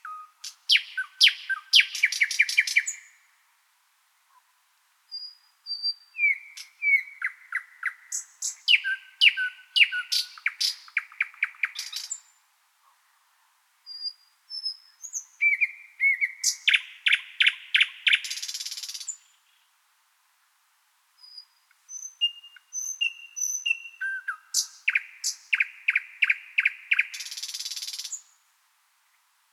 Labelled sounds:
Thrush Nightingale (Luscinia luscinia)
- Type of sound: song